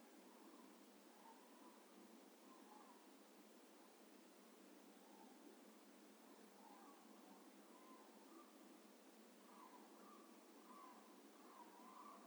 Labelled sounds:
Common Crane (Grus grus)
- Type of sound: flight call